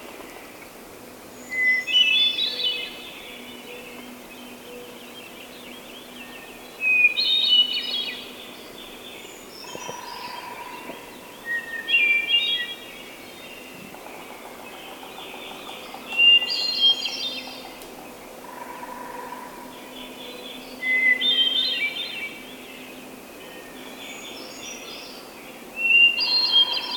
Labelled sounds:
Hermit Thrush (Catharus guttatus)